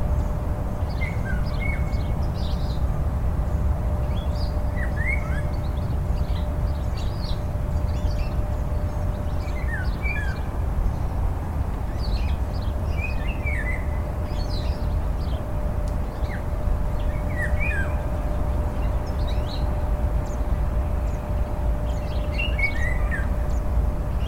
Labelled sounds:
Eurasian Golden Oriole (Oriolus oriolus)
- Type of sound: song